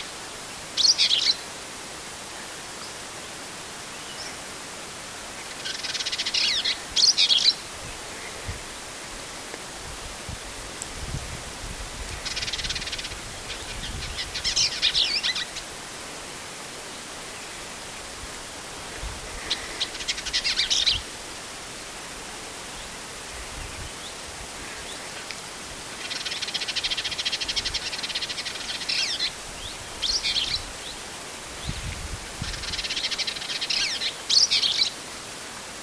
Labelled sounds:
Village Indigobird (Vidua chalybeata)
- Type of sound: song